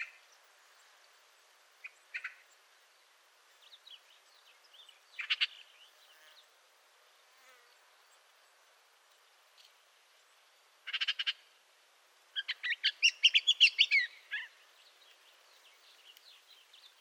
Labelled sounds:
Bullock's Oriole (Icterus bullockii)